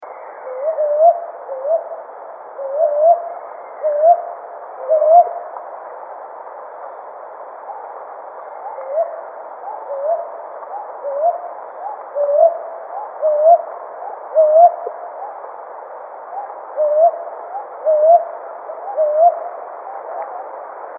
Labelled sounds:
Brown Hawk-Owl (Ninox scutulata)
- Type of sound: song
- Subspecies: burmanica
- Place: Cát Tiên National Park, Vietnam
- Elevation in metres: 140
- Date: 2010-03-03